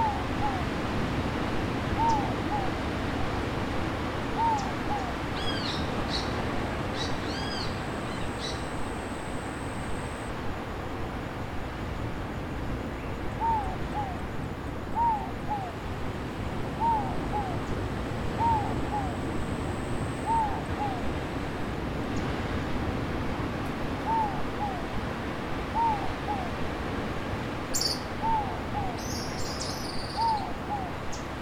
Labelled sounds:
Inca Dove (Columbina inca)
- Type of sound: song